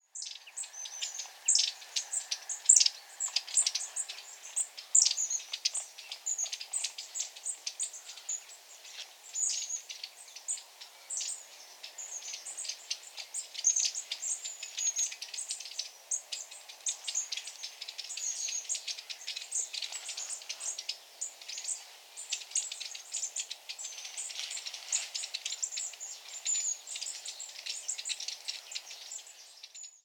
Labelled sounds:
Long-tailed Tit (Aegithalos caudatus)
- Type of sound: call
- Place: Savigné-l'Évêque, Sarthe, Pays de la Loire, France
- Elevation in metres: 120
- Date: 2023-12-16 15:30